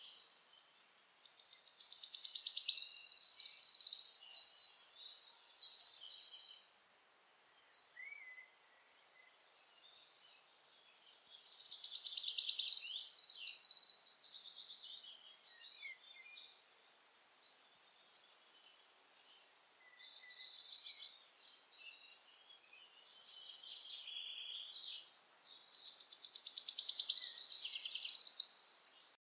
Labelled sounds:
Wood Warbler (Phylloscopus sibilatrix)
- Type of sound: song
- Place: Büllingen, Liège, Wallonne, Belgium
- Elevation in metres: 600
- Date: 2017-06-04 11:30